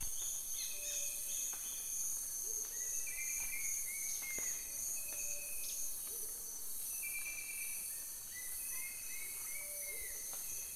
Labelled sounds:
Citron-bellied Attila (Attila citriniventris)
- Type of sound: song
- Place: Ocaya, Orellana, Ecuador
- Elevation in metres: 220
- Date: 2014-07-27 07:00